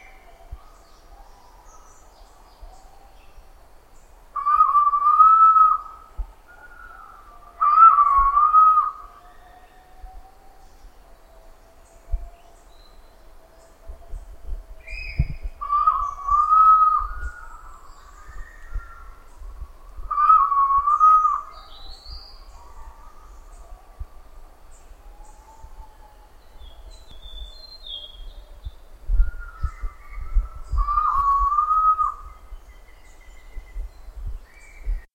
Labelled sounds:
Sumatran Ground Cuckoo (Carpococcyx viridis)
- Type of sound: call